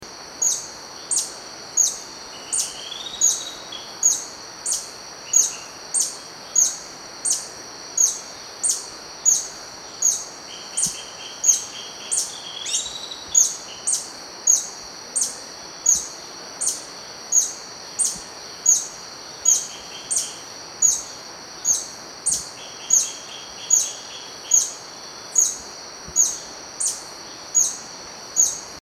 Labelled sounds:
Violet Sabrewing (Campylopterus hemileucurus)
- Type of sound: song
- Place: Wilson Botanical Garden, Las Cruces, Puntaneras, Costa Rica
- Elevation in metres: 1200
- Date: 2019-07-25 07:00